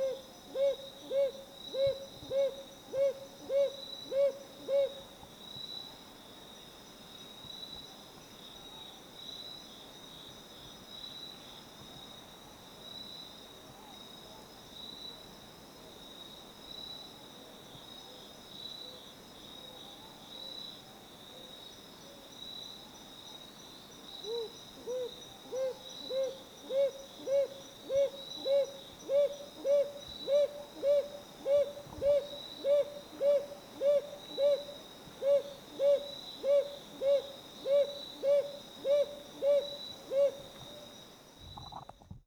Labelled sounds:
Northern Boobook (Ninox japonica)
- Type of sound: song